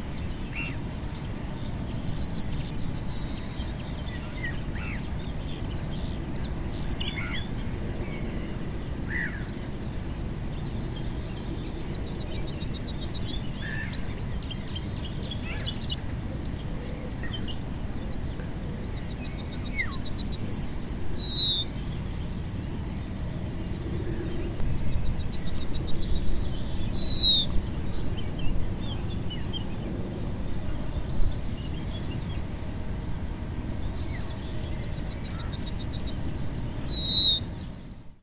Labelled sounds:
Yellowhammer (Emberiza citrinella)
- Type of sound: song